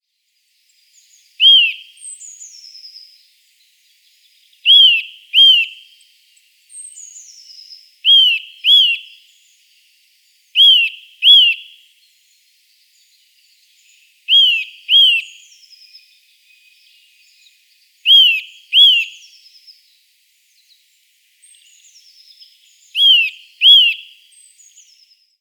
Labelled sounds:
Eurasian Nuthatch (Sitta europaea)
- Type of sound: call
- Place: Riesewohld, Ditrhmarschen, Schleswig-Holstein, Germany
- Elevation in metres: 30
- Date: 2012-02-23